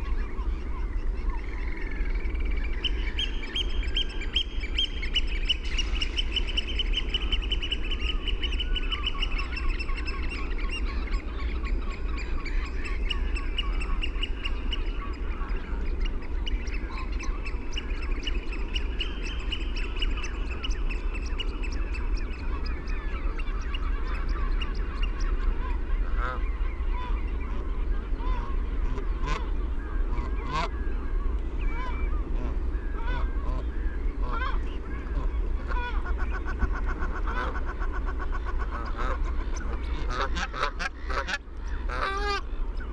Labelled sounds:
Canada Goose (Branta canadensis)
- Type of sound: call